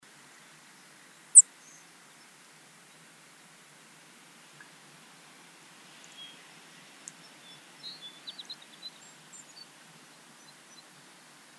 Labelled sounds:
Savannah Sparrow (Passerculus sandwichensis)
- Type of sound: flight call
- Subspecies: princeps
- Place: Good Harbor Beach, Essex Co., Massachusetts, United States
- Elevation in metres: 0
- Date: 2010-04-03 11:00
- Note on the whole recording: 'Ipswich' Sparrow. 'Seet' (or flight) calls, given from the ground